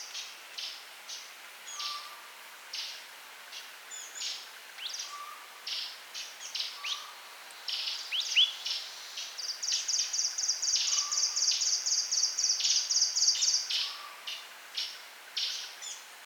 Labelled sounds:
Chapin's Apalis (Apalis chapini)
- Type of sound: song